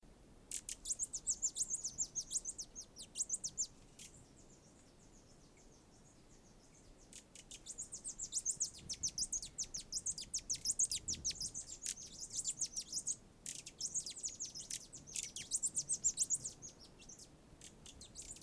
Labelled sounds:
Tyrian Metaltail (Metallura tyrianthina)
- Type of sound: call, song
- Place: SFF Iguaque, Chiquiza, Boyacá, Colombia
- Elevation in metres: 2700
- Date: 1998-02-25